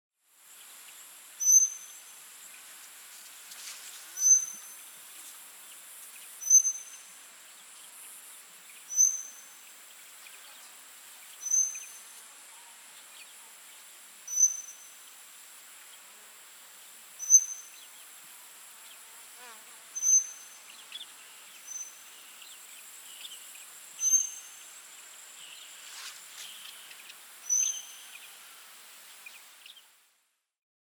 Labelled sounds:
Brown-winged Starling (Aplonis grandis)
- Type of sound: call
- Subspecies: grandis
- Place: Kunua, lower Aiope R, Autonomous Region of Bougainville, Papua New Guinea
- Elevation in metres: 25
- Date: 2019-10-15 08:30